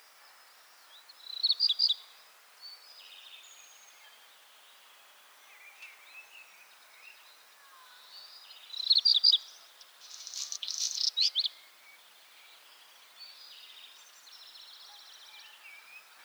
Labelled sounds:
Black Redstart (Phoenicurus ochruros)
- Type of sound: song
- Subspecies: gibraltariensis
- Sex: male
- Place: Rochegude, Drôme, Auvergne-Rhône-Alpes, France
- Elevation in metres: 140
- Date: 2019-05-10 09:00
- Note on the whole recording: Bird singing from the walls of the castle in Rochegude, very close to a large pleasure park and overlooking buildings with other nesting Black Redstarts. Noted as male based on plumage, same bird as in XC473243. Lots of Common Redstarts also in the vicinity. Distance: ~5m Edits: -12dB high-pass filter at 1800Hz Equipment: Sennheiser ME66/K6, Rycote Windjammer, Tascam DR-05